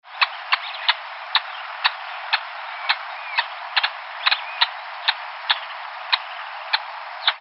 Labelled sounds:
Curve-billed Reedhaunter (Limnornis curvirostris)
- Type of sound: song
- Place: Otamendi, Campana, Buenos Aires, Argentina
- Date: 2001-11-20